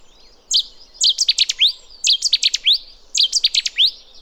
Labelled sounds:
Cetti's Warbler (Cettia cetti)
- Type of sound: song
- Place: Porth Hellick, St Mary's, Isles of Scilly, England, United Kingdom
- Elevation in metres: 5
- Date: 2019-05-05 06:43
- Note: Singing intermittently from small willow adjacent to gorse and bramble scrub